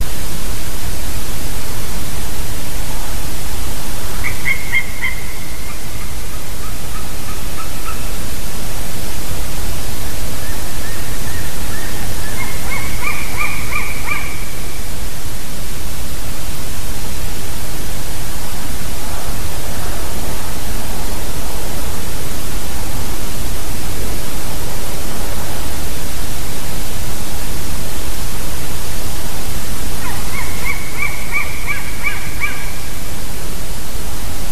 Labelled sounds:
White-tailed Eagle (Haliaeetus albicilla)
- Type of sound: alarm call, call
- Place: Vecpils pagasts, Durbe Municipality, Latvia
- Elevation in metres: 70
- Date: 2020-08-10 4:42